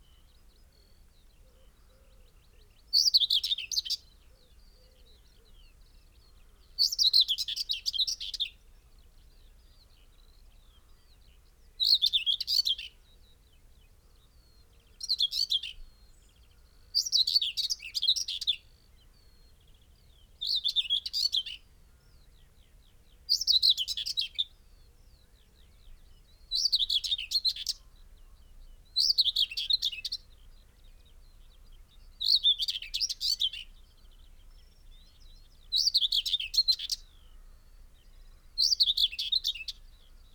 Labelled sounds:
Common Whitethroat (Curruca communis)
- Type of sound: song